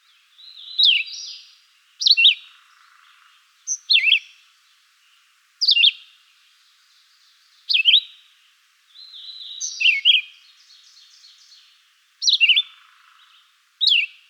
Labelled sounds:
Red-eyed Vireo (Vireo olivaceus)
- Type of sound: song